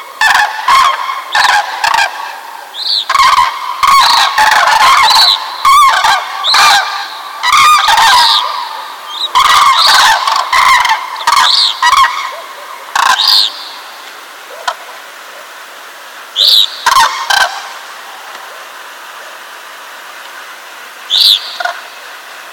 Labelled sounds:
Common Crane (Grus grus)
- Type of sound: nocturnal flight call